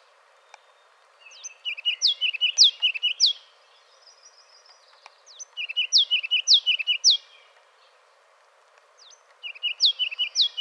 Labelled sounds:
Ruby-crowned Kinglet (Corthylio calendula)
- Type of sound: song